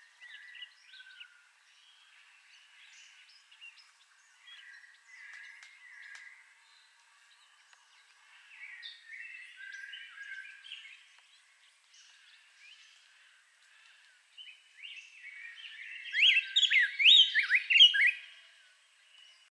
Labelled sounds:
Yellow Grosbeak (Pheucticus chrysopeplus)
- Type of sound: song